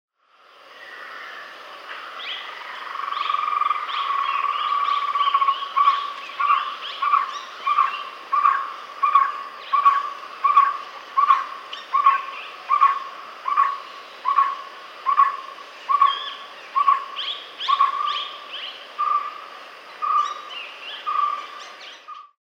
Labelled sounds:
White-cheeked Barbet (Psilopogon viridis)
- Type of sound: song
- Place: Thekkady--Bamboo Grooves, Kumily Thekkady Road, Idukki County, Kerala, India
- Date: 2017-04-12 16:30